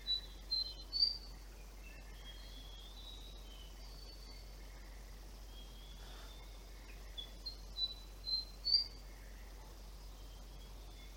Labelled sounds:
White-throated Fantail (Rhipidura albicollis)